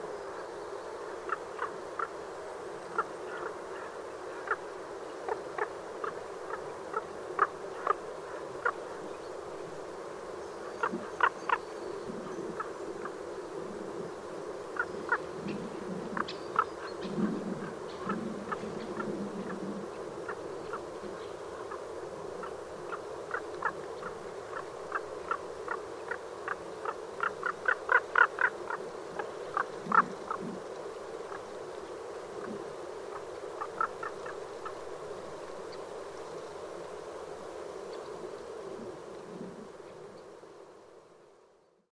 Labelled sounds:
Northern Raven (Corvus corax)